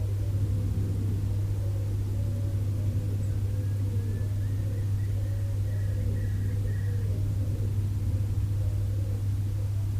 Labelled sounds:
Eurasian Curlew (Numenius arquata)
- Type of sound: call
- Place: Roosendaal, Roosendaal, Noord-Brabant, Netherlands
- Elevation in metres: 10
- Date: 2020-08-16 06:57